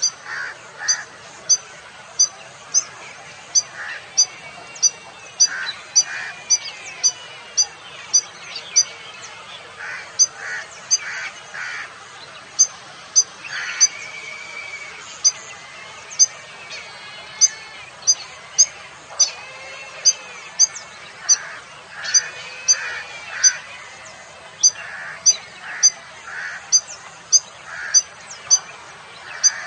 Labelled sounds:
Broad-tailed Grassbird (Schoenicola platyurus)